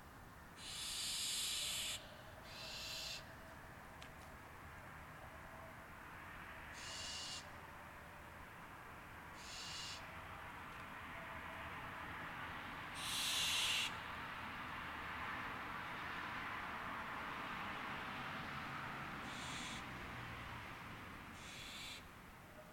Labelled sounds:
Western Barn Owl (Tyto alba)